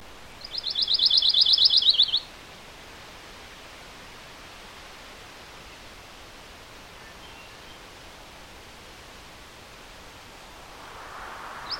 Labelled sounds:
Pine Warbler (Setophaga pinus)
- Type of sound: song
- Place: French Mountain, Rome, Kennebec County, Maine, United States
- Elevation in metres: 220
- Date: 2015-06-13 11:28
- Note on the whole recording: Recorded in a mixed forest with northern hardwoods and scattered eastern hemlock and eastern white pine. The specific location was among white pines at the lookout at the top of the mountain. Equipment: Olympus LS-10 and a Sennheiser MKE-400 microphone. Modifications to the file: cropped